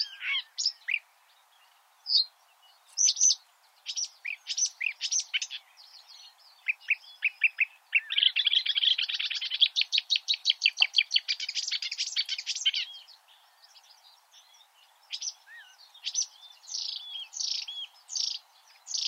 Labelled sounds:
Marsh Warbler (Acrocephalus palustris)
- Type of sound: song